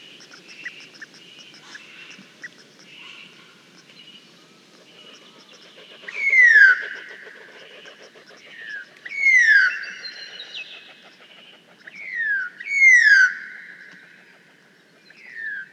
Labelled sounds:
Australian Magpie (Gymnorhina tibicen)